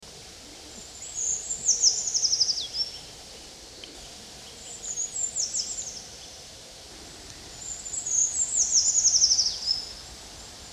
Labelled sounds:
Eurasian Treecreeper (Certhia familiaris)
- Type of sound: song
- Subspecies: macrodactyla
- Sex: male
- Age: adult
- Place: Arrondissement de Rennes (near Saint-Aubin-du-Cormier), Ille-et-Vilaine, Brittany, France
- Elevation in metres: 110
- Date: 2022-01-17 15:00